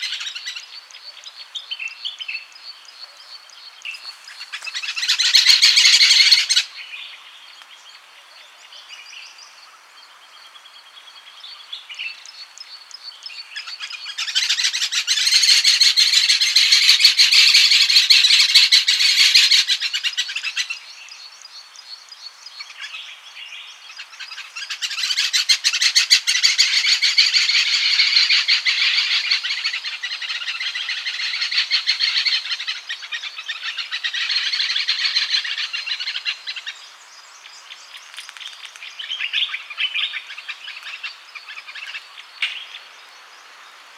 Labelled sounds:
Brown Babbler (Turdoides plebejus)
- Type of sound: communal chatter